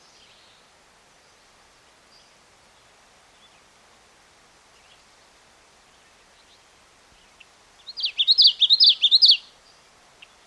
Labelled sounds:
Common Yellowthroat (Geothlypis trichas)
- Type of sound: song